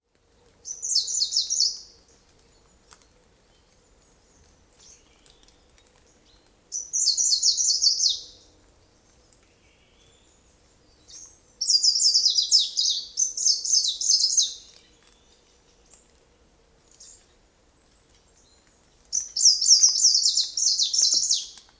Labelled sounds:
Greenish Warbler (Phylloscopus trochiloides)
- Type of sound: song
- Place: Karlsvik, Obbola, Västerbottens län, Sweden
- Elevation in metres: 0
- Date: 2020-07-10 06:00